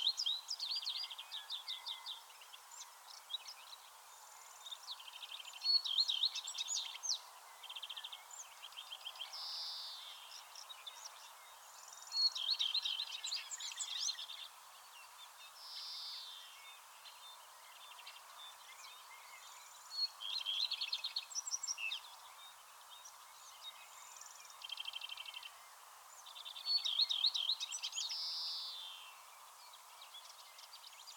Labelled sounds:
Common Redstart (Phoenicurus phoenicurus)
- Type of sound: song